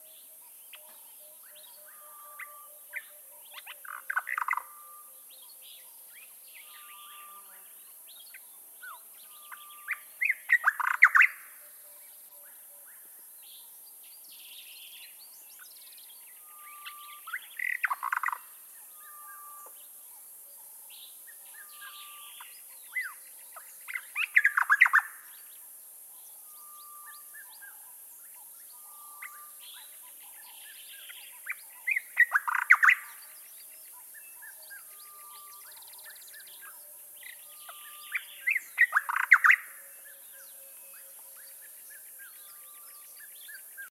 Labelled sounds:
Eastern Nicator (Nicator gularis)
- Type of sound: song